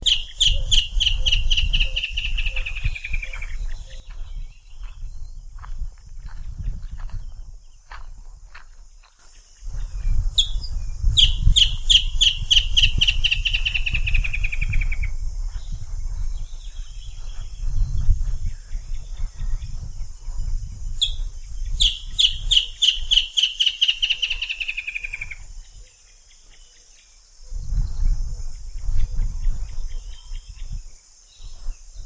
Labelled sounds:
Mangrove Kingfisher (Halcyon senegaloides)
- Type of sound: call
- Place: Cheringoma, Sofala, Mozambique
- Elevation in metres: 300
- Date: 2014-12-13 13:40